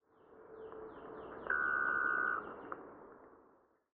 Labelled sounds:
Northern Bentbill (Oncostoma cinereigulare)
- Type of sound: song
- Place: Tolosita, Matías Romero Avendaño Municipality, Oaxaca, Mexico
- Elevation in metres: 60
- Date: 2013-07-19 21:00